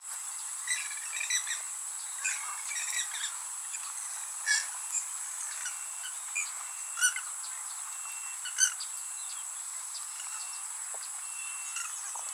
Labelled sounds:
Grey-headed Swamphen (Porphyrio poliocephalus)
- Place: Virar, Thane, Maharashtra, India
- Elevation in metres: 0
- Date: 2021-08-09 06:30
- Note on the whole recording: Call of 2 nos. Distinct call can be observed between 10 sec to 21 sec. Habitat: Pond with tall green-grass